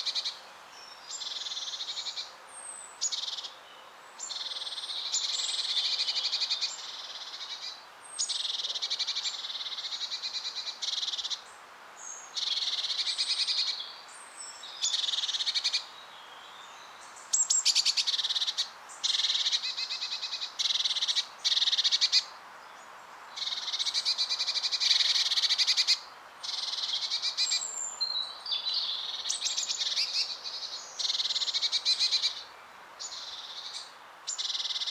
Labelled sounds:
Eurasian Blue Tit (Cyanistes caeruleus)
- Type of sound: call